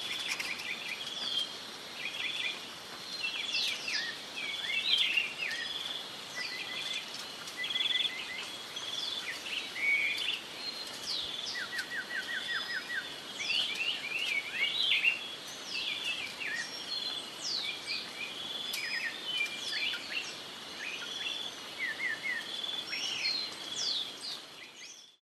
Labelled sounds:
Maranon Thrush (Turdus maranonicus)
- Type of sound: song